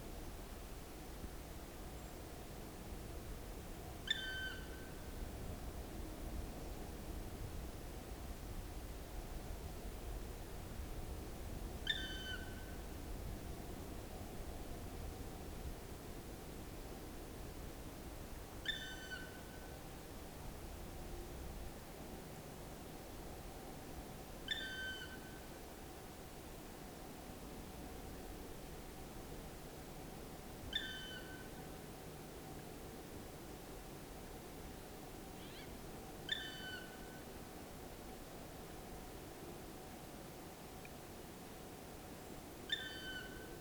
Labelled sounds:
Black Woodpecker (Dryocopus martius)
- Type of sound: call